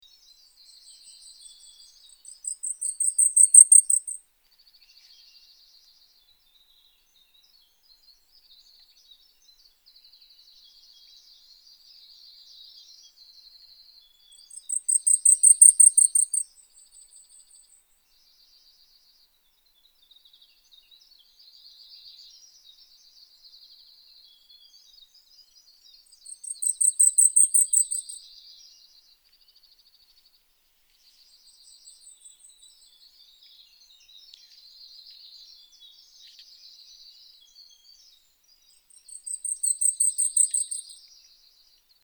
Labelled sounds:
Blackpoll Warbler (Setophaga striata)
- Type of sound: song
- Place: Saddleback Mountain, Franklin Co., Maine, United States
- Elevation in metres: 800
- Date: 2011-05-31 05:30